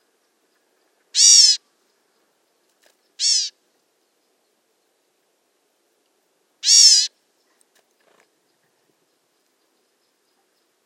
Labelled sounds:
Black-capped Gnatcatcher (Polioptila nigriceps)
- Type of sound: call